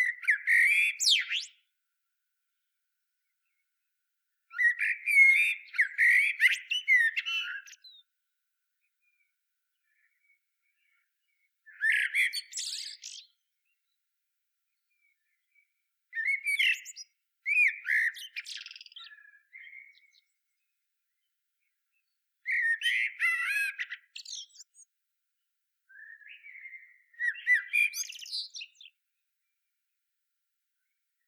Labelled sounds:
Common Blackbird (Turdus merula)
- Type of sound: song